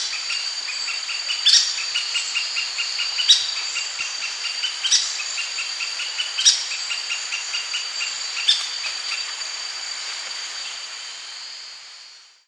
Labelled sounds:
Orange-backed Woodpecker (Reinwardtipicus validus)
- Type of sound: song
- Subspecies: xanthopygius
- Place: Panti Bird Sanctuary, Johor, Malaysia
- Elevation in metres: 30
- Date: 2019-08-10 11:00